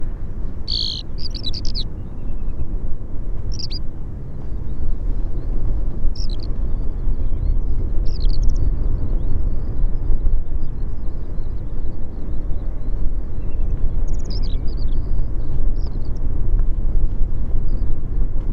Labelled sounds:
Eurasian Skylark (Alauda arvensis)
- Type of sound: subsong
- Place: Ireland (near Tacumshane), Wexford, County Wexford, Ireland
- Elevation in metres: 10
- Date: 2021-06-11 13:00